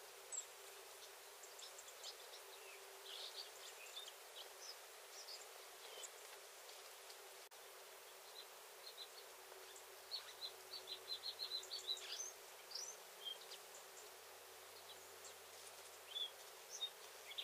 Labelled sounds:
Bluethroat (Luscinia svecica)
- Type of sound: subsong